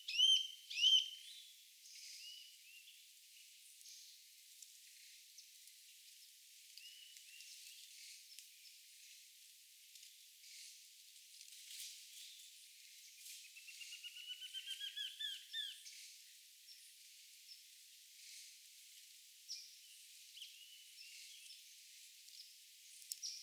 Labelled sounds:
Zimmer's Flatbill (Tolmomyias assimilis)
- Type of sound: song